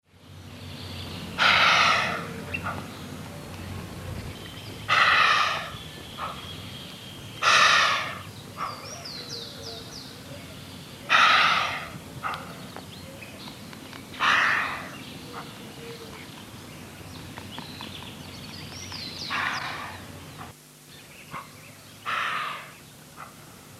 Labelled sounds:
Jabiru (Jabiru mycteria)
- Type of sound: call
- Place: Loreto, Corrientes, Argentina
- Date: 1989-09-03